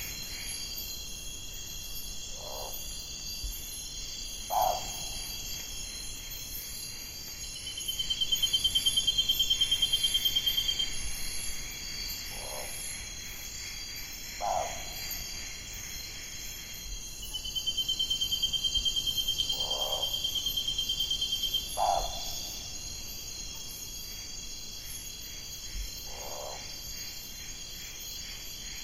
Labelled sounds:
Moluccan Scops Owl (Otus magicus)
- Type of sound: song